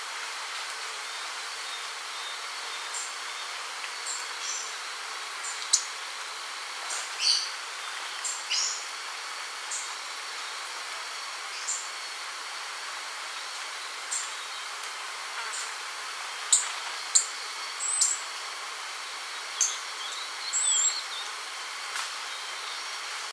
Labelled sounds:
Crimson-crowned Flowerpecker (Dicaeum nehrkorni)
- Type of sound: call